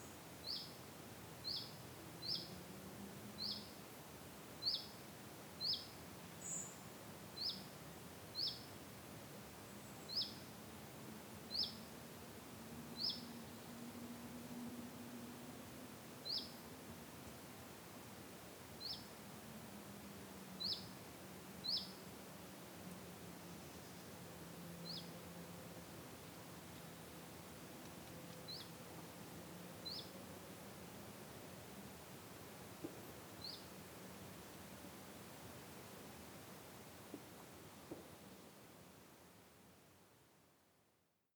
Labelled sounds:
Common Chiffchaff (Phylloscopus collybita)
- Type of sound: call